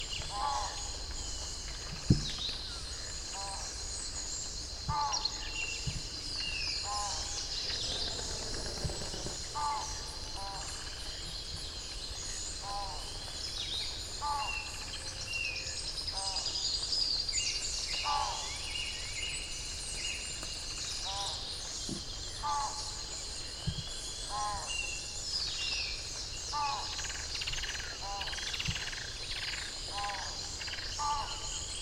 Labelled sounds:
Broad-billed Motmot (Electron platyrhynchum)
- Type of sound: song
- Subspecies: platyrhynchum
- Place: Un Poco del Choco, Pichincha, Ecuador
- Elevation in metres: 1700
- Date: 2019-08-23 07:00